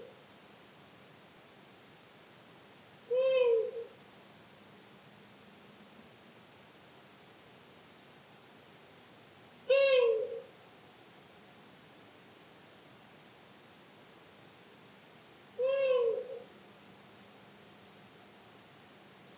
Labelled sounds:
Long-eared Owl (Asio otus)
- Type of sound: song